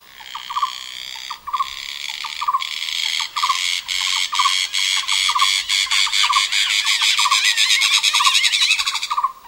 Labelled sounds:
Fire-tufted Barbet (Psilopogon pyrolophus)
- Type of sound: song
- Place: Fraser's Hill, Pahang, Malaysia
- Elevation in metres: 1200
- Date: 2014-07-26 17:00